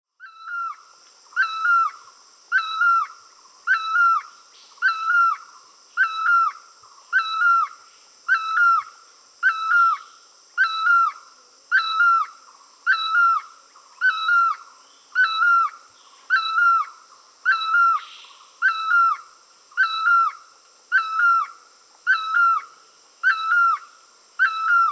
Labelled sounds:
Great Barbet (Psilopogon virens)
- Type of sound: song
- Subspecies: virens
- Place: Huai Mae Priang, Kaeng Krachan District, Phetchaburi, Thailand
- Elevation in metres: 950
- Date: 2016-02-15 14:00